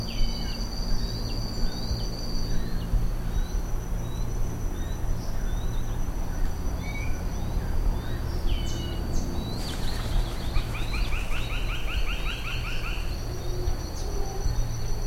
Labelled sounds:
Sickle-winged Guan (Chamaepetes goudotii)
- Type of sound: alarm call
- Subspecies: fagani
- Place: Buenaventura Reserve, El Oro, Ecuador
- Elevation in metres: 1200
- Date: 2012-08-05 11:47